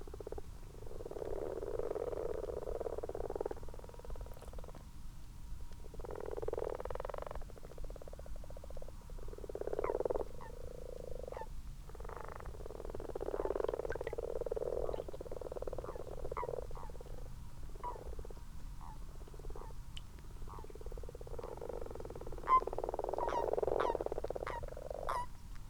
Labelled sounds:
Common Frog (Rana temporaria)
- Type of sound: advertisement call